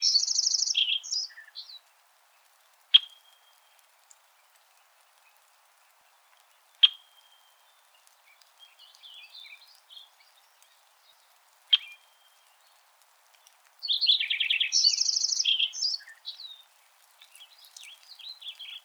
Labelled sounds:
Lincoln's Sparrow (Melospiza lincolnii)
- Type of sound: song
- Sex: male
- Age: adult
- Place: Lowman, Custer County, Idaho, United States
- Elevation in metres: 2000
- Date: 2019-06-21 11:00